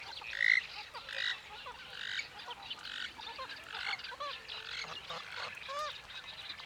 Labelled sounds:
Western Swamphen (Porphyrio porphyrio)
- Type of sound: call
- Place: Mas cacharel, Saintes-Maries-de-la-Mer, Bouches-du-Rhone, Provence-Alpes-Côte d'Azur, France
- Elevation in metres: 0
- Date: 2023-04-27 09:00